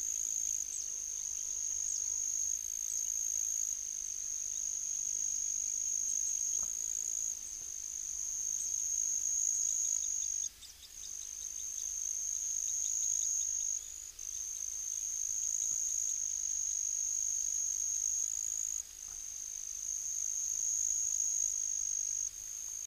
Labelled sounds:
Zitting Cisticola (Cisticola juncidis)